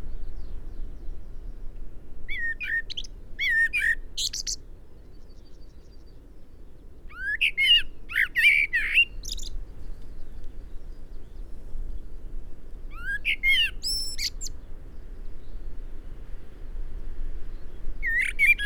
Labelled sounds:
Common Blackbird (Turdus merula)
- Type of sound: song